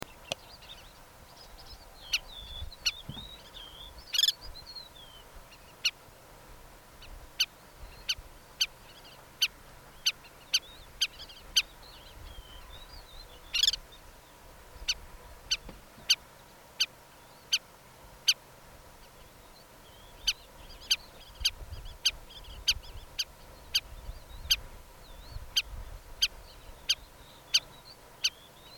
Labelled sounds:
Collared Pratincole (Glareola pratincola)
- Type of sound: call
- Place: Oued Gharifa, Morocco
- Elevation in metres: 0
- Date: 2009-06-18